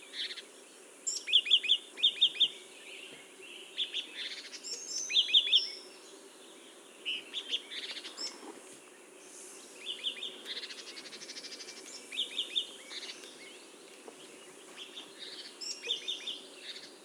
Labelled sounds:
Yellow-cheeked Tit (Machlolophus spilonotus)